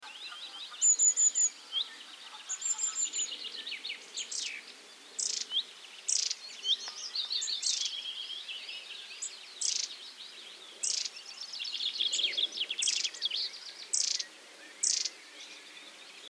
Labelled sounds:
Long-tailed Tit (Aegithalos caudatus)
- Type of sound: call
- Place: Dwingelderveld, Drenthe, Netherlands
- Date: 2009-05-07